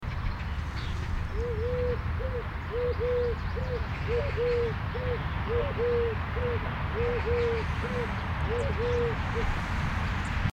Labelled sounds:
Eurasian Collared Dove (Streptopelia decaocto)
- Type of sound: song
- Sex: male
- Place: Jingxin Park, Yanqing, Beijing, China
- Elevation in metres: 480
- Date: 2022-04-29 07:00